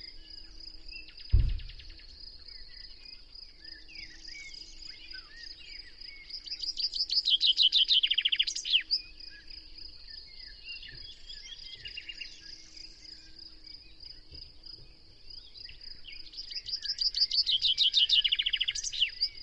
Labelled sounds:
Common Chaffinch (Fringilla coelebs)